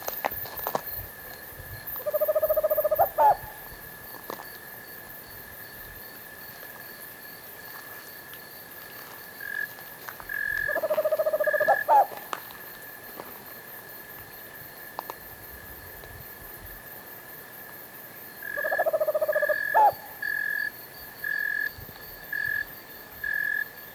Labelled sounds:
Tropical Screech Owl (Megascops choliba)